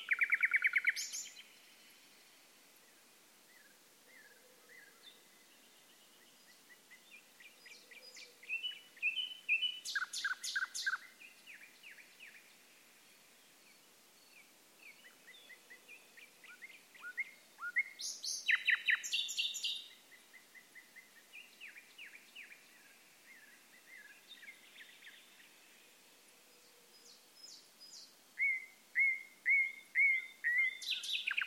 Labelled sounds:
Common Nightingale (Luscinia megarhynchos)
- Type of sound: song